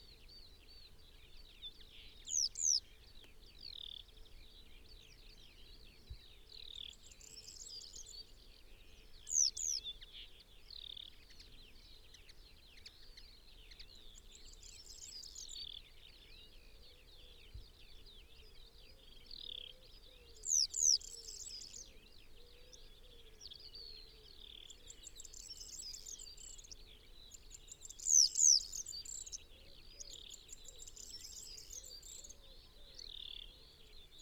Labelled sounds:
Western Yellow Wagtail (Motacilla flava)
- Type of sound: call
- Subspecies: flavissima
- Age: adult
- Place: Ryedale District, (near West Lutton), North Yorkshire, England, United Kingdom
- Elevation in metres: 120
- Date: 2021-06-06 06:38